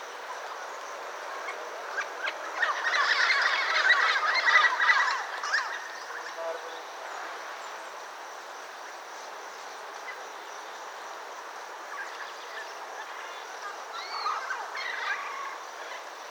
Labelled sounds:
Red-browed Amazon (Amazona rhodocorytha)
- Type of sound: call